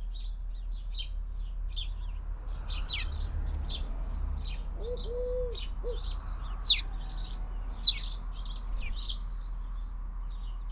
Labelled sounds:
Eurasian Collared Dove (Streptopelia decaocto)